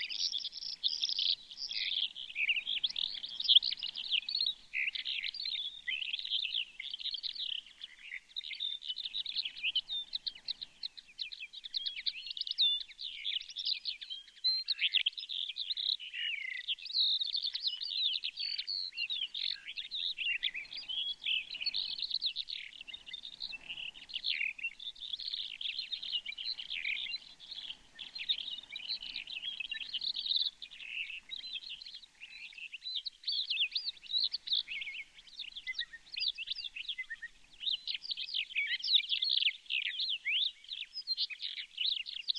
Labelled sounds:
Calandra Lark (Melanocorypha calandra)
- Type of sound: song